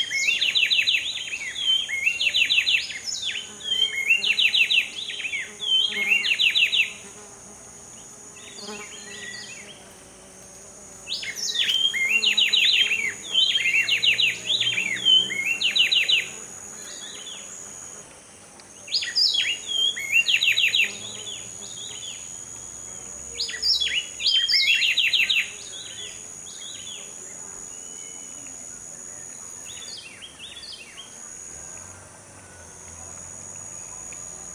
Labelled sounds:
Rufous-breasted Wren (Pheugopedius rutilus)
- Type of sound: song